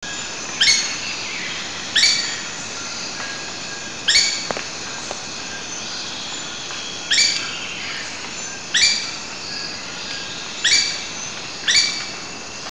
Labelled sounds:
White-bellied Tody-Tyrant (Hemitriccus griseipectus)
- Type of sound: song
- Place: Chullajchaqui logging camp - near Tahuamanu (Madre de Dios), Peru
- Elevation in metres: 375
- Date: 2008-07-13 11:00